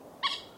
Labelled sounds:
Common Moorhen (Gallinula chloropus)
- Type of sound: call
- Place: Agrate Brianza (near Zona Industr. Viale delle Industrie), Provincia di Monza e della Brianza, Lombardia, Italy
- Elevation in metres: 150
- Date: 2016-12-25 10:16
- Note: I removed background noise, by using Audacity: "Noise Removal"